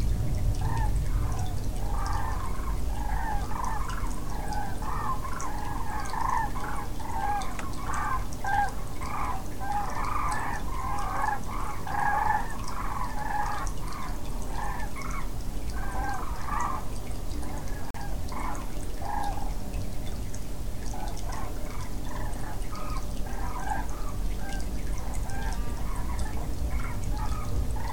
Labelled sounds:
Common Crane (Grus grus)